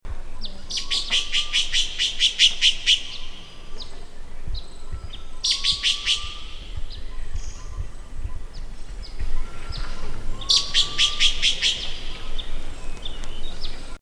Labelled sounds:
Yellow-billed Blue Magpie (Urocissa flavirostris)
- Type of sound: call
- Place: Eaglenest Wildlife Sanctuary, Arunachal Pradesh, India
- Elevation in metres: 2150
- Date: 2012-04-21 17:45
- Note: birds going to roost site. 4-12 notes in a call series